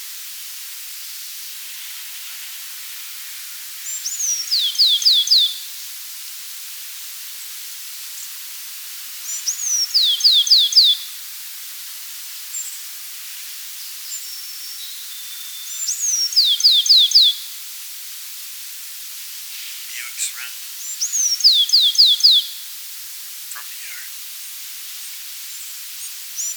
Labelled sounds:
Bewick's Wren (Thryomanes bewickii)